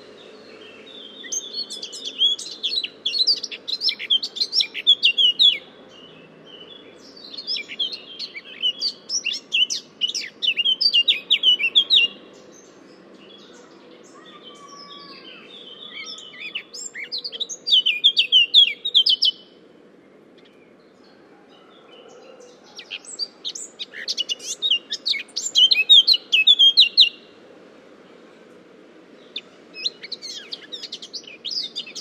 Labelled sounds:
Eurasian Blackcap (Sylvia atricapilla)
- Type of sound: song